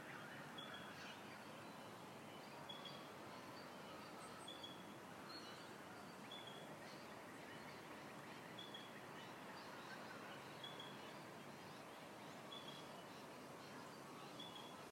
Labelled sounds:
Spotted Pardalote (Pardalotus punctatus)
- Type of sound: call
- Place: Coburg North, Moreland City, Victoria, Australia
- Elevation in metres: 60
- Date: 2020-05-17 08:00
- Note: Birds calling from high up in trees along a creek